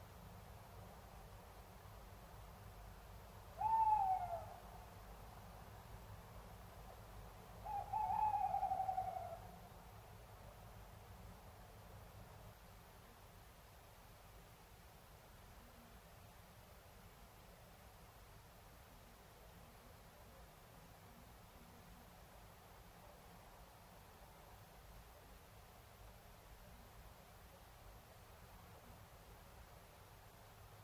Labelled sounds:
Tawny Owl (Strix aluco)
- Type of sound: song